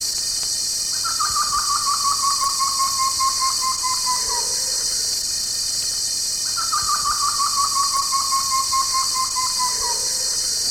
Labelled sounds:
Diard's Trogon (Harpactes diardii)
- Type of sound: song
- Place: Pasoh Forest Reserve, Negeri Sembilan, Malaysia
- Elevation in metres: 90
- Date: 1986-02-05 11:30
- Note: Loud insects